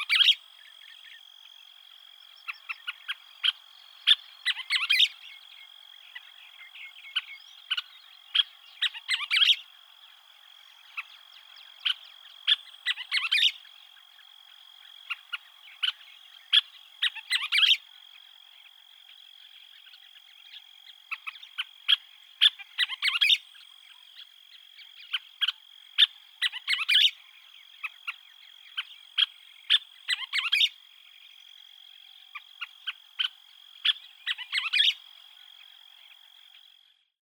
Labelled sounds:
Scissor-tailed Flycatcher (Tyrannus forficatus)
- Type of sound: dawn song